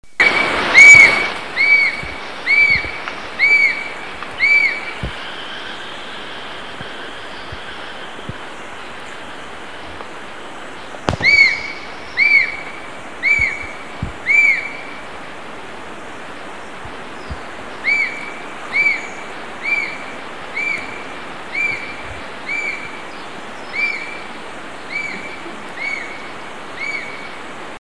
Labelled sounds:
Ornate Hawk-Eagle (Spizaetus ornatus)
- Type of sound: call
- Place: Caserio Primavera, Cord. Vaquero, San Martin, Peru
- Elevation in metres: 850
- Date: 2005-07-25 9:00
- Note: calling from top of 15 m tree